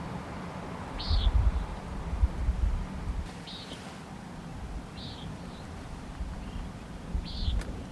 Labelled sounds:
Common Nighthawk (Chordeiles minor)
- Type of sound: flight call
- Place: 76.8 Road, Las Animas Cty, United States
- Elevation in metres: 1500
- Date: 2018-06-19 08:20
- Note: Natural vocalization while flying over Pinyon Juniper